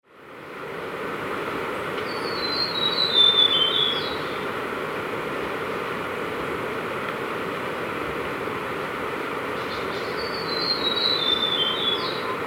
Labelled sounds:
Amazonian Grosbeak (Cyanoloxia rothschildii)
- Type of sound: song
- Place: Zamora-Chinchipe: Río Bombuscaro, Ecuador
- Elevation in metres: 1000
- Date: 1997-01-06